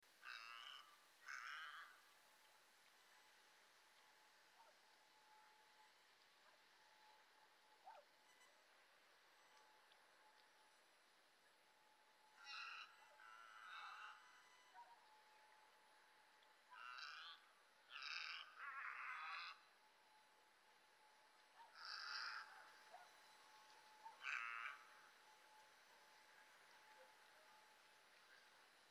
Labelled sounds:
Little Egret (Egretta garzetta)
- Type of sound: call
- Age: adult
- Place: 碧海金沙, Fengxian, Shanghai, Shanghai, China
- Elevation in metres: 0
- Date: 2019-01-20 11:14
- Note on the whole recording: 打架争吵